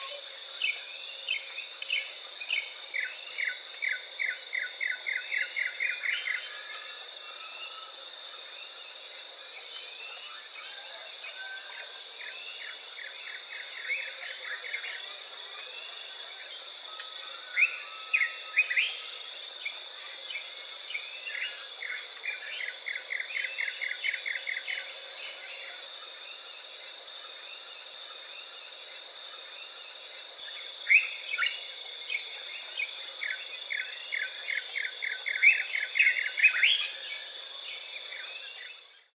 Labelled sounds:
White-winged Swamp Warbler (Bradypterus carpalis)
- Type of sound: song